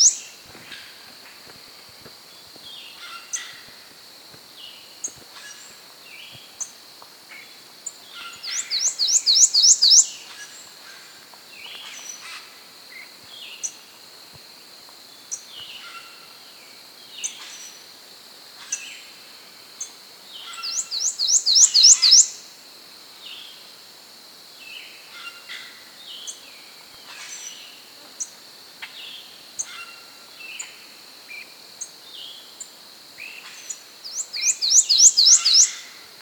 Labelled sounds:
Prothonotary Warbler (Protonotaria citrea)
- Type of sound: song